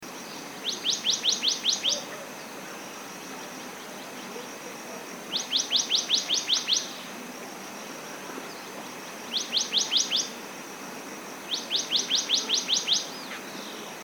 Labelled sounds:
Black-naped Monarch (Hypothymis azurea)
- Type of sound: call
- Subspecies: oberholseri
- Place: Shuangxi District, New Taipei City, Taiwan
- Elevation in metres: 110
- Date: 2018-04-05 16:34